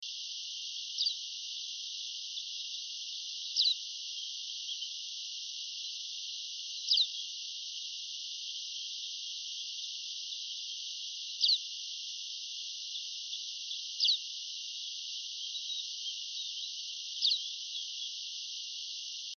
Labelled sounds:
Tawny Pipit (Anthus campestris)
- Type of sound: flight call
- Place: Lommel, Limburg, Vlaams Gewest, Belgium
- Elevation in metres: 50
- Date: 2017-09-02 10:00